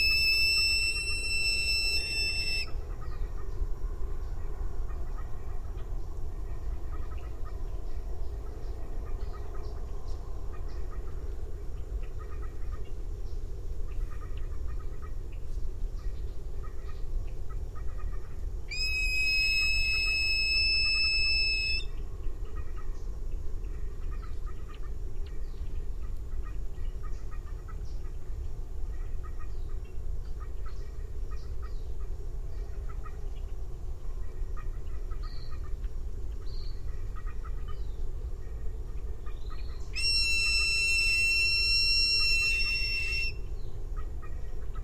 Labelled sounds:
Great Black Hawk (Buteogallus urubitinga)
- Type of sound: call